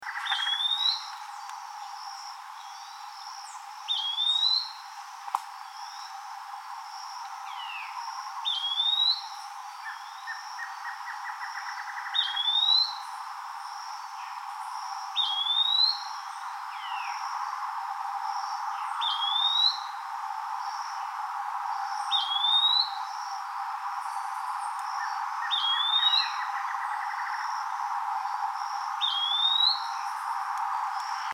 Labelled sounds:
Eastern Wood Pewee (Contopus virens)
- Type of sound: song
- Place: Chupinguaia, Rondônia, Brazil
- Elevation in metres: 340
- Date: 2014-03-17 07:30